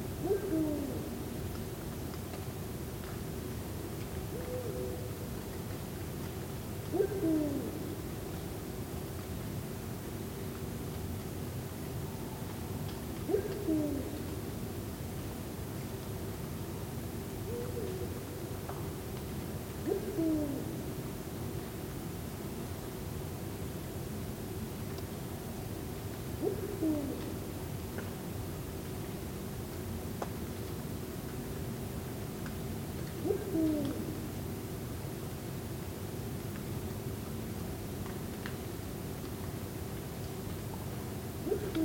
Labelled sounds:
Eurasian Eagle-Owl (Bubo bubo)
- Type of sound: song